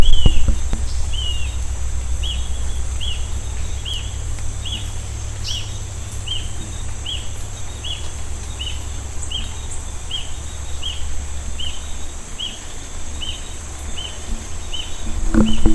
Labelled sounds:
Rufous-tailed Jacamar (Galbula ruficauda)
- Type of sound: song
- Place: Santuario de fauna y flora los Colorados, San Juán Nepomuceno, Bolívar, Colombia
- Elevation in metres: 260
- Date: 2017-08-05 17:30
- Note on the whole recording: Probably a male at understory into forest interior of dry forest. Different individual from XC382459